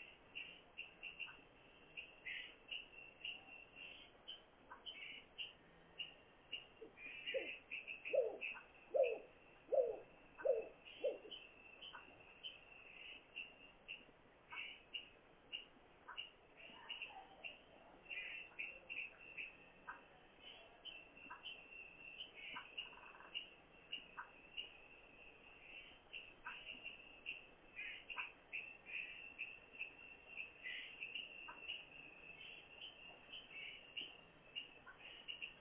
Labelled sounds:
Mottled Owl (Strix virgata)
- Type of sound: song